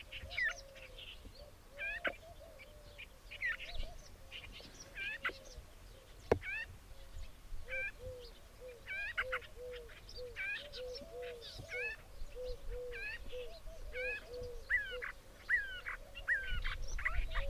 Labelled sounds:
Basra Reed Warbler (Acrocephalus griseldis)
- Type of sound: song